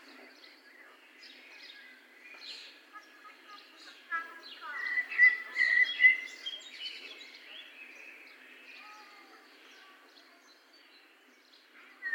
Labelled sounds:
Common Blackbird (Turdus merula)
- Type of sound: song